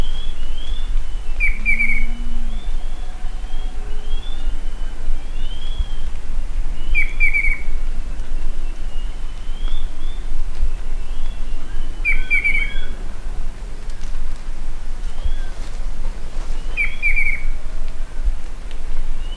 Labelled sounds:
Equatorial Antpitta (Grallaria saturata)
- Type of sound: song
- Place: Manantial track, Cerro Blanco Reserve, 8km WSW Otavalo, Imbabura Province, Ecuador
- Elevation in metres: 3200
- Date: 2017-01-05 07:00
- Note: heavy rain last night, clear morning partly cloudy